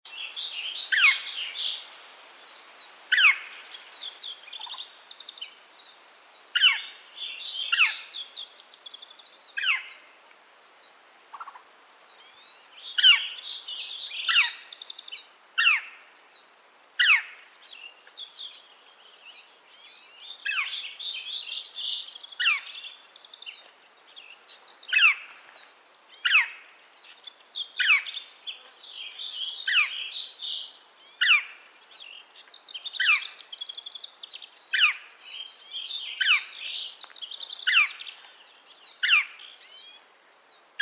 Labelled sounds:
Northern Flicker (Colaptes auratus)
- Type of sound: call
- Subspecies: martirensis
- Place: Observatorio area, Sierra San Pedro Martir, Baja California, Mexico
- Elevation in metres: 2600
- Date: 2001-06-15 12:15
- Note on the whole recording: subspecies by Grinnell; otherwise collaris; pair, mostly regular calls, some pair interaction calls (chuckles)